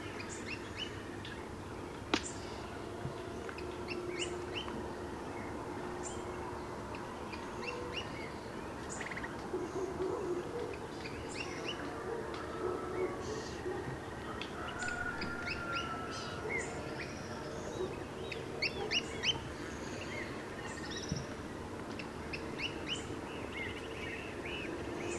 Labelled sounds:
Pearly-vented Tody-Tyrant (Hemitriccus margaritaceiventer)
- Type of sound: song